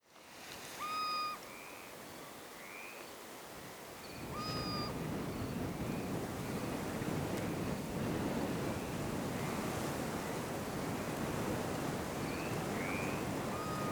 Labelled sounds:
Little Owl (Athene noctua)
- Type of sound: song
- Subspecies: glaux
- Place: Mateur, Bizerte, Tunisia
- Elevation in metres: 0
- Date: 2016-02-03 18:30